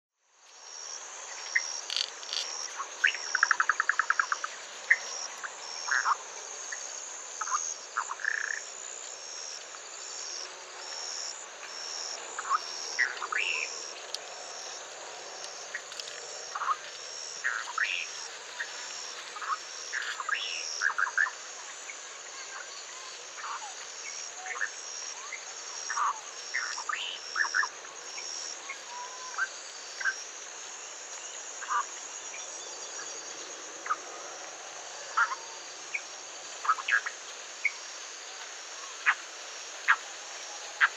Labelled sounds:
Greater Swamp Warbler (Acrocephalus rufescens)
- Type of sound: song
- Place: Chabilikila area, Luapula province, Zambia
- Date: 2016-09-17 16:00